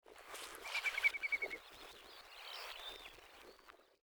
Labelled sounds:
Eurasian Whimbrel (Numenius phaeopus)
- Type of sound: flight call
- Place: Gmina Bieżuń, żuromiński, mazowieckie, Poland
- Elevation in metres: 120
- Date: 2016-04-14 11:00